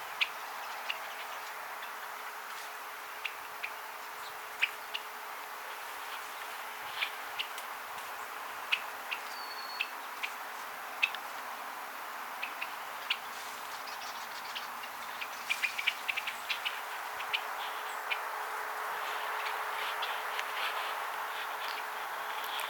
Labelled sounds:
Red-winged Blackbird (Agelaius phoeniceus)
- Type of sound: song